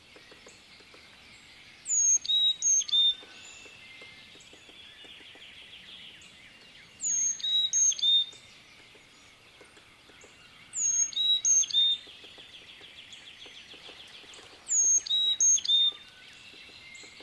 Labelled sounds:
Carolina Chickadee (Poecile carolinensis)
- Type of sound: song